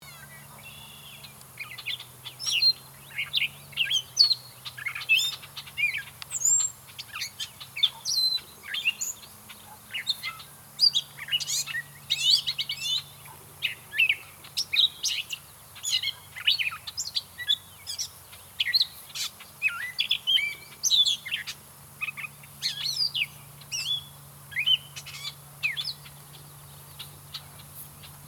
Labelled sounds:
Grey Catbird (Dumetella carolinensis)
- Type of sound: song
- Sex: male
- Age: adult
- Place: Burlington, Des Moines County, Iowa, United States
- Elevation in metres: 220
- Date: 2023-07-25 07:00
- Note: about 5m away in hedges on edge of pasture